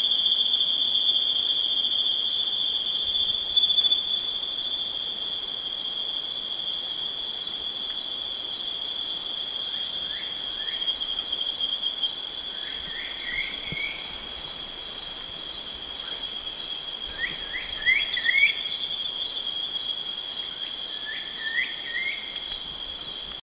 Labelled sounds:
Northern Barred Woodcreeper (Dendrocolaptes sanctithomae)
- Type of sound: song